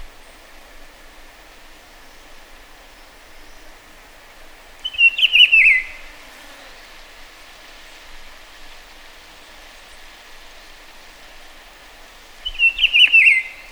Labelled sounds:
Rufous-browed Peppershrike (Cyclarhis gujanensis)
- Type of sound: canto